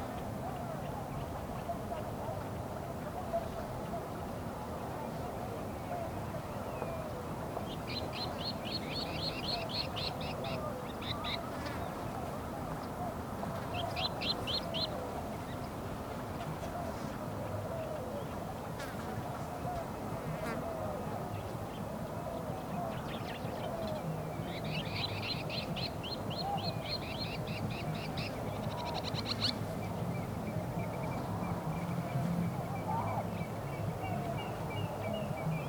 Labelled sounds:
Scissor-tailed Kite (Chelictinia riocourii)